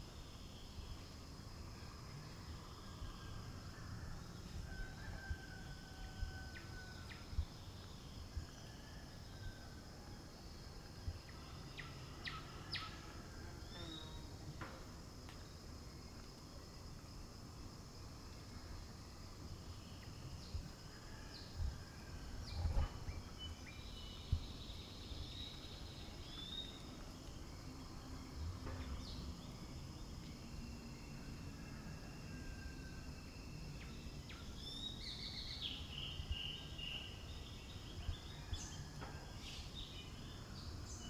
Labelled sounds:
Rusty-breasted Whistler (Pachycephala fulvotincta)
- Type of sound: song